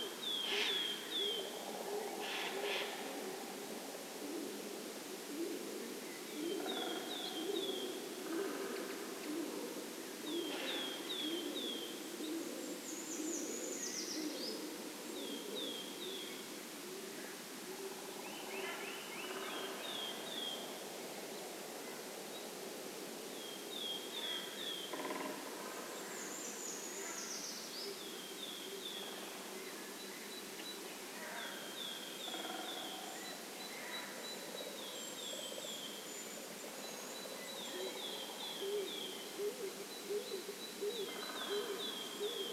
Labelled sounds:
Stock Dove (Columba oenas)